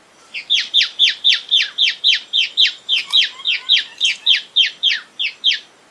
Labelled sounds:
Fuscous Flycatcher (Cnemotriccus fuscatus)
- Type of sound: song
- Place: Jataí, State of Goiás, Brazil
- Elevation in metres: 600
- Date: 2019-01-22 18:15